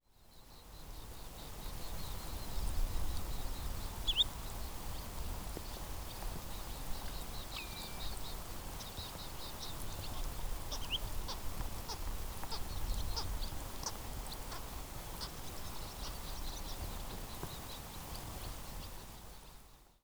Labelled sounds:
Ruff (Calidris pugnax)
- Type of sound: call
- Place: Robertsfors Ö, Robertsfors Municipality, Västerbottens län, Sweden
- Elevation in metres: 0
- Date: 2023-07-28 20:30